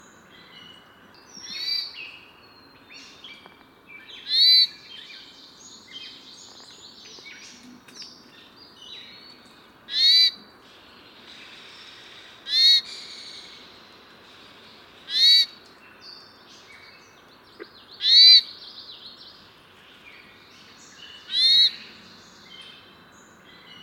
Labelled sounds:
Hermit Thrush (Catharus guttatus)
- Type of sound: call
- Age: adult
- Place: Cow Path Lane, Hollis, Hillsborough County, New Hampshire, United States
- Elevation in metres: 90
- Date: 2021-06-11 06:30